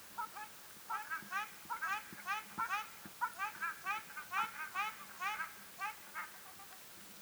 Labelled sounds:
Ruddy Shelduck (Tadorna ferruginea)
- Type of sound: call
- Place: Suedsee, Laupheim, Biberach, Tübingen, Baden-Württemberg, Germany
- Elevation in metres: 500
- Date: 2023-11-09 00:06